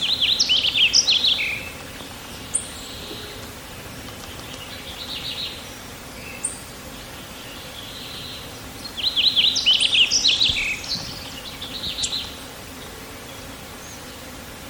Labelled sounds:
Southern Yellowthroat (Geothlypis velata)
- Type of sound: song